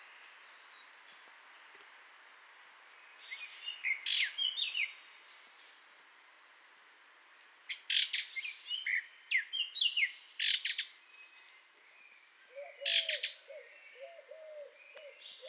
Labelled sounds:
Common Firecrest (Regulus ignicapilla)
- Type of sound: song
- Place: Bonifacio, Corse-du-Sud, Corse, France
- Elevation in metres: 20
- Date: 2019-04-09 14:30